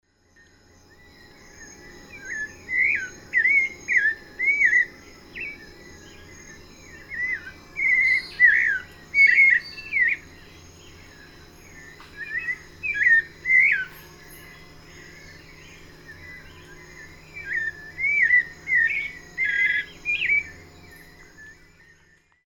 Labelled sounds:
Ecuadorian Thrush (Turdus maculirostris)
- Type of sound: song
- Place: Guayas: Cerro Blanco, Ecuador
- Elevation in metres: 100